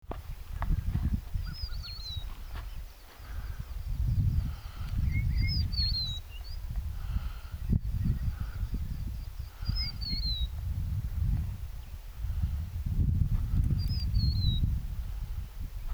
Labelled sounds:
Rufous-naped Lark (Mirafra africana)
- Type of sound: call
- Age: adult
- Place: Florisbad Quarternary Research Station, grassland area, Soutpan, Free State, South Africa
- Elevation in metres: 1300
- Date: 2021-10-15 08:00